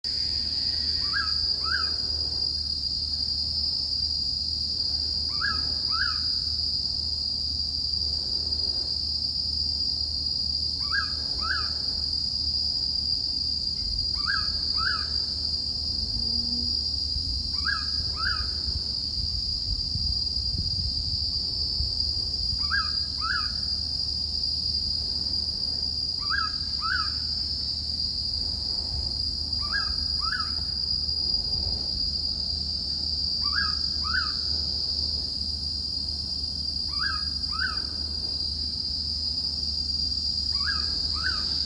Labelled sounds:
Mangrove Pitta (Pitta megarhyncha)
- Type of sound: song
- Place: Jalan Endut Senin, Singapore
- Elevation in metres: 0
- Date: 2021-03-30 14:00
- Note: Habitat: mangrove, beside road